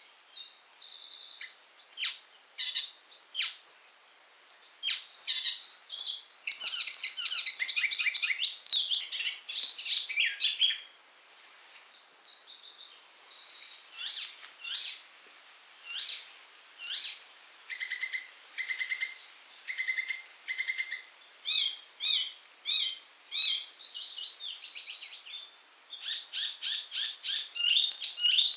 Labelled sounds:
Icterine Warbler (Hippolais icterina)